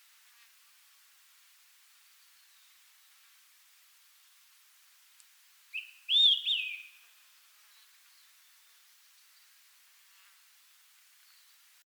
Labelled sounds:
Olive-sided Flycatcher (Contopus cooperi)
- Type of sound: song